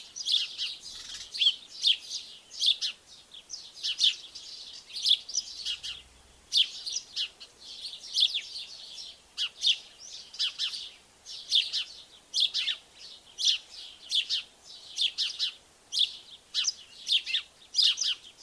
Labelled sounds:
House Sparrow (Passer domesticus)